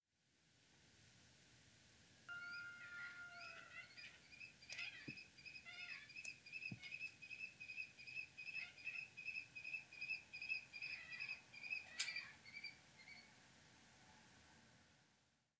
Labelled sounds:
Eurasian Stone-curlew (Burhinus oedicnemus)
- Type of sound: flight call
- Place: Moncarapacho, Olhão, Faro District, Portugal
- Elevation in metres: 20
- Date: 2023-03-07 04:30